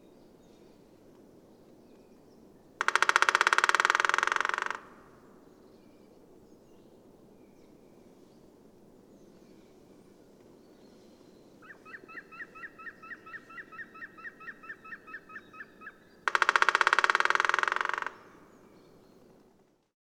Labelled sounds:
White-backed Woodpecker (Dendrocopos leucotos)
- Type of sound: drumming